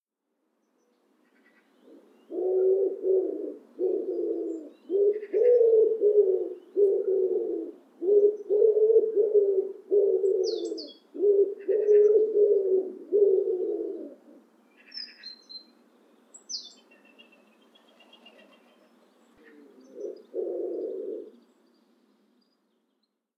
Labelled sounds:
Common Wood Pigeon (Columba palumbus)
- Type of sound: song
- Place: Essen-Werden, Ruhrgebiet, Nordrhein-Westfalen, Germany
- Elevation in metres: 90
- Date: 2015-03-14 16:00